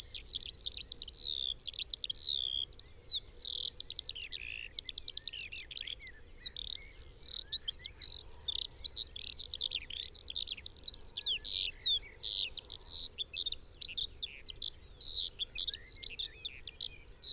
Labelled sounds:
Eurasian Skylark (Alauda arvensis)
- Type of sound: song